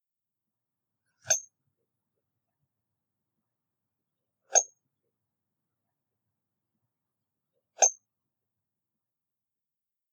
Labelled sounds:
Eurasian Coot (Fulica atra)
- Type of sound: call
- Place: Baldeneysee, Essen-Werden, Nordrhein-Westfalen, Germany
- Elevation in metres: 60
- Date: 2015-03-07 21:42